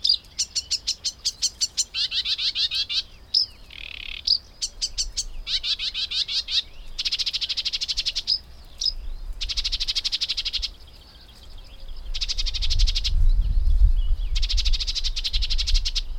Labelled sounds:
Sedge Warbler (Acrocephalus schoenobaenus)
- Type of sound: song